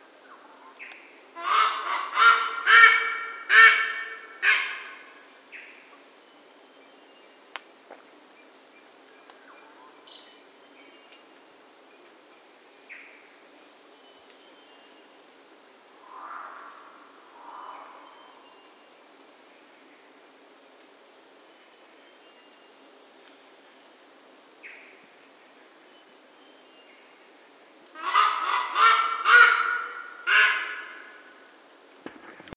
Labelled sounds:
Black-billed Brushturkey (Talegalla fuscirostris)
- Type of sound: call